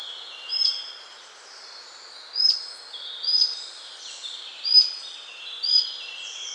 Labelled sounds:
Collared Flycatcher (Ficedula albicollis)
- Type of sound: call
- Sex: male
- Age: adult
- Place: Offenbach (near Frankfurt am Main), Darmstadt, Hessen, Germany
- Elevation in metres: 160
- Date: 2021-05-30 06:45